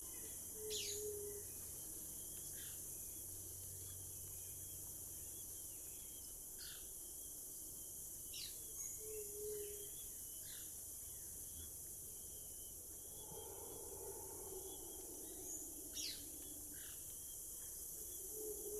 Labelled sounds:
White-collared Manakin (Manacus candei)
- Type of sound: call
- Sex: male
- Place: Ixhuatlan del Sureste, Veracruz, Mexico
- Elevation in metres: 30
- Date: 2016-06-02 09:00